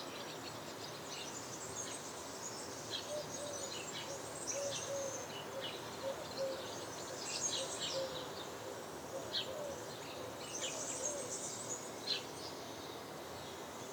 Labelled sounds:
European Serin (Serinus serinus)
- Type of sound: song